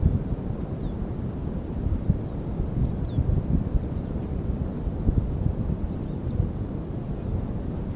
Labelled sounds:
Eurasian Siskin (Spinus spinus)
- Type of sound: flight call
- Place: Lège-Cap-Ferret, Gironde, Nouvelle-Aquitaine, France
- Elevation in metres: 10
- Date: 2020-11-05 11:08
- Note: In active migration